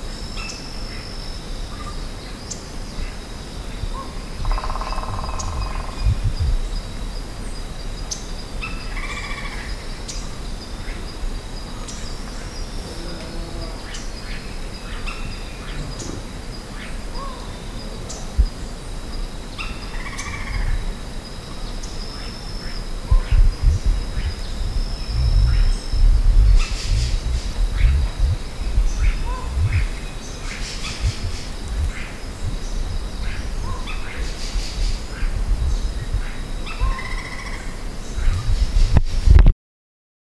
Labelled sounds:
Lineated Woodpecker (Dryocopus lineatus)